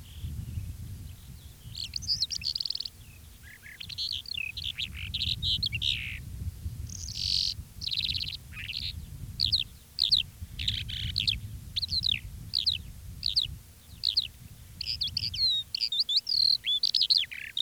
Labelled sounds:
Calandra Lark (Melanocorypha calandra)
- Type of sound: song